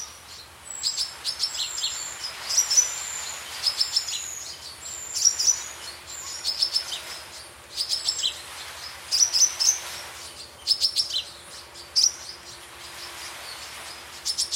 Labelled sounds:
Van Hasselt's Sunbird (Leptocoma brasiliana)
- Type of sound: call
- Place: Pulau Perhentian Kecil, Terengganu, Malaysia
- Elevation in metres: 40
- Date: 2014-07-17 13:02
- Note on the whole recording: A group of purple-throated sunbirds in a tree on Mira Beach, Pulau Perhentian Kecil